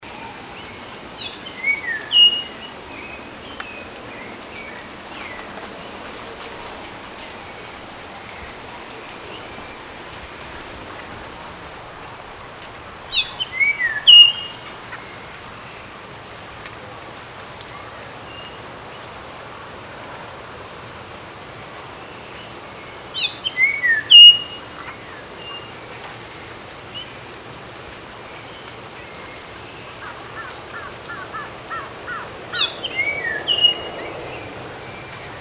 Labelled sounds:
Cinnamon-bellied Saltator (Saltator grandis)
- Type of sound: song
- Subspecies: grandis
- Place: Hotel Bougainvillea, San Jose, Costa Rica
- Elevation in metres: 1200
- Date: 2012-06-28